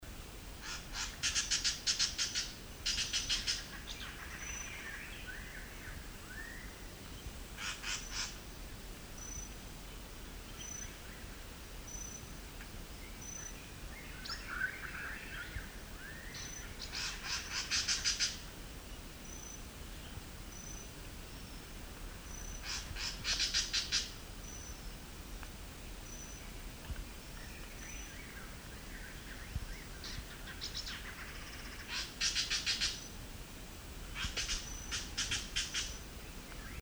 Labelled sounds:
Red-throated Ant Tanager (Habia fuscicauda)
- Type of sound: call
- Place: Nacimiento area of Rio Sabinas, Tamaulipas, Mexico
- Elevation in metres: 200
- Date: 1991-08-03